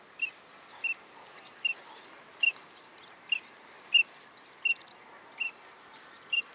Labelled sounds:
Eurasian Teal (Anas crecca)
- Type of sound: Possibly hybrid, aberrant, call
- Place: Marck, Pas-de-Calais, Hauts-de-France, France
- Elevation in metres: 0
- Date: 2020-10-03 14:00